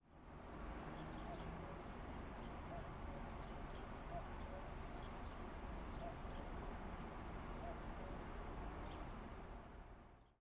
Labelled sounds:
Common Cuckoo (Cuculus canorus)
- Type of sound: song
- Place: Ribeira de Pena e Santo Aleixo de Além-Tâmega (near Mesão Frio), Ribeira de Pena, Vila Real, Portugal
- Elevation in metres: 460
- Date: 2021-04-05 14:30